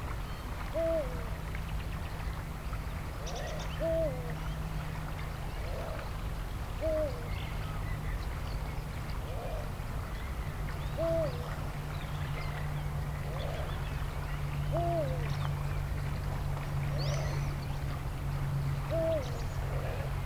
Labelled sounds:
Eurasian Eagle-Owl (Bubo bubo)